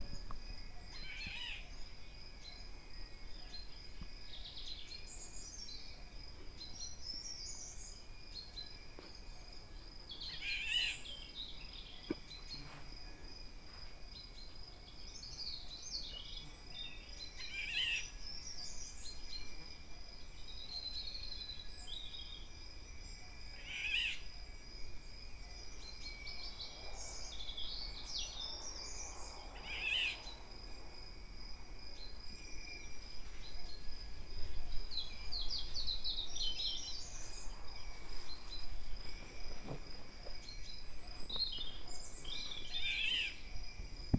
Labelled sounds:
Eurasian Golden Oriole (Oriolus oriolus)
- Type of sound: alarm call
- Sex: male
- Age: adult
- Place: Cotelo, Portugal
- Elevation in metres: 1000
- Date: 2022-06-18 08:40